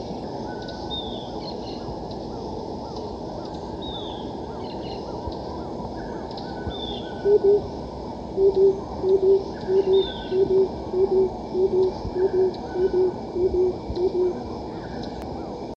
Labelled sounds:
Gilded Barbet (Capito auratus)
- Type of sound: song